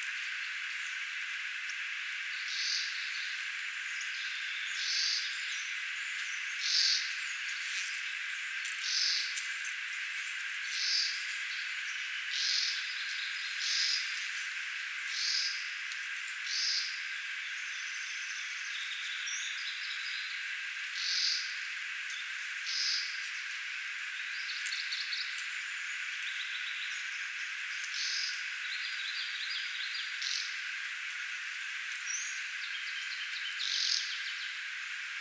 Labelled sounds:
Taiga Flycatcher (Ficedula albicilla)
- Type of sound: call